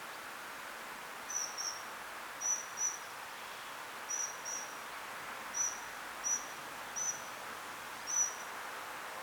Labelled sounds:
Dunnock (Prunella modularis)
- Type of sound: call
- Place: Bielefeld, Sieben Hügel (near Bielefeld), Detmold, Nordrhein-Westfalen, Germany
- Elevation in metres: 140
- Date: 2021-09-22 07:26